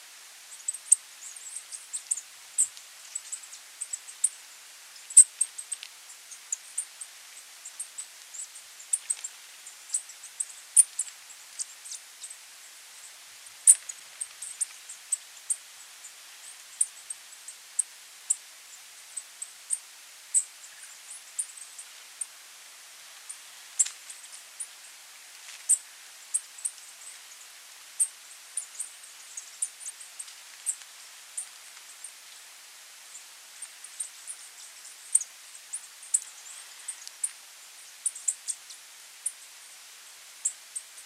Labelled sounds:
White-browed Conebill (Conirostrum ferrugineiventre)